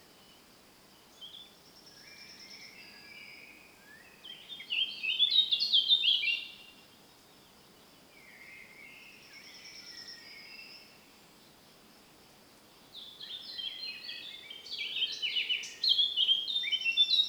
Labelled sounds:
Eurasian Blackcap (Sylvia atricapilla)
- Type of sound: call, song
- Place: Gmina Święciechowa (near Książęcy Las), Leszno County, Greater Poland Voivodeship, Poland
- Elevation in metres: 90
- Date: 2023-05-14 17:58